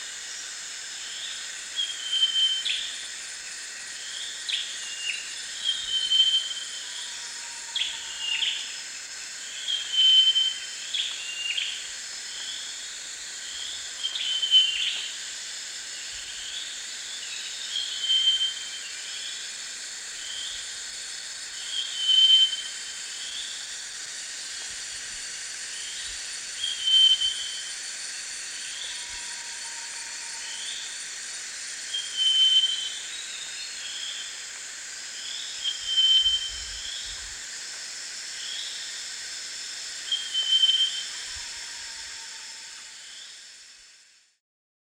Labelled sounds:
Rufous-winged Philentoma (Philentoma pyrhoptera)
- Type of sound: song